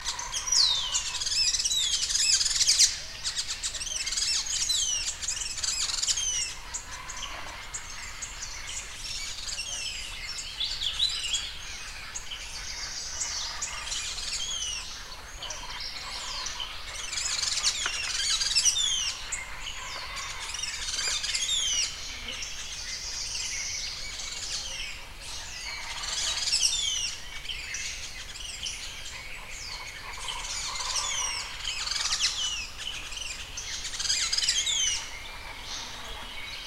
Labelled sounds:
Rose-throated Becard (Pachyramphus aglaiae)
- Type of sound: song
- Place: La Maria, Colima, Mexico
- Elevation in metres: 1200
- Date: 2002-03-27 11:00
- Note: ID certainty 100%. (Archiv. tape 142 side B track 46 seq. A)